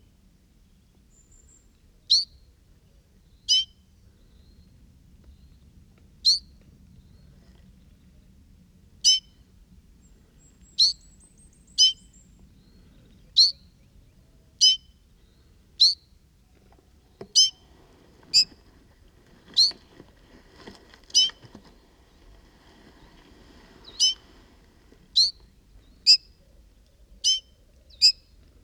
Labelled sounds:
Citril Finch (Carduelis citrinella)
- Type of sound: call